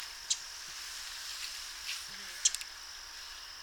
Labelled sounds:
Wilson's Warbler (Cardellina pusilla)
- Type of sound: call
- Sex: male
- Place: Benito Juarez, Xalapa, Veracruz, Mexico
- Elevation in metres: 1400
- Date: 2021-01-15 10:30